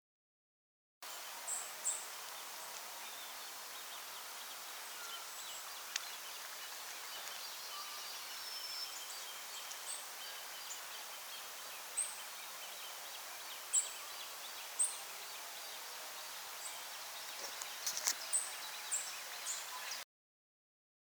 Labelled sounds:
Eurasian Nuthatch (Sitta europaea)
- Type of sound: call
- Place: Gmina Kórnik (near Kórnik), Poznański, Wielkopolskie, Poland
- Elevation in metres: 60
- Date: 2020-07-18 12:30